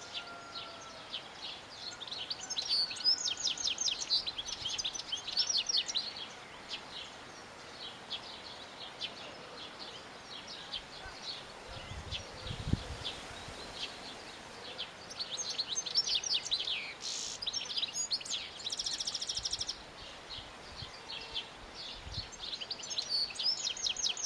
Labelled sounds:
European Goldfinch (Carduelis carduelis)
- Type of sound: song